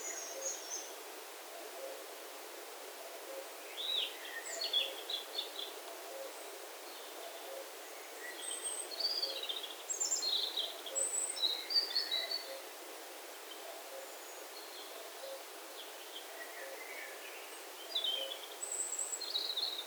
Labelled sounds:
European Robin (Erithacus rubecula)
- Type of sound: song